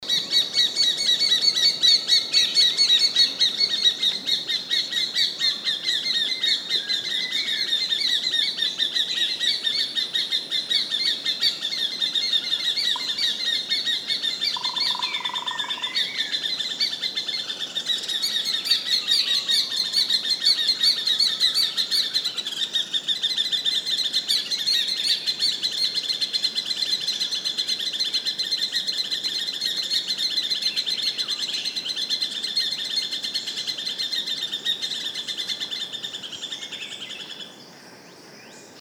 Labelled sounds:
Heart-spotted Woodpecker (Hemicircus canente)
- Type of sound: call, drumming, flight call
- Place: Cát Tiên National Park, Tân Phú, Dong Nai, Vietnam
- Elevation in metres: 140
- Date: 2014-03-15 06:09